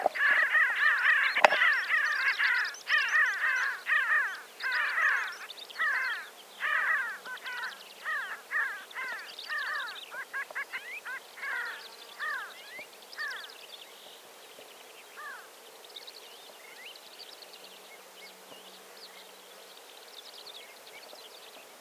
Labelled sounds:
Pin-tailed Sandgrouse (Pterocles alchata)
- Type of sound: call, flight call
- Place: Tudela (near Ablitas), Navarra, Navarra, Spain
- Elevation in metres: 380
- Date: 2018-07-03 07:00